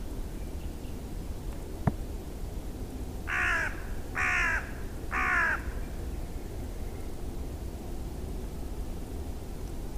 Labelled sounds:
Carrion Crow (Corvus corone)
- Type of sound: call
- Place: Linden, Cuijk, Noord-Brabant, Netherlands
- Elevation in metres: 10
- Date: 2021-04-29 04:45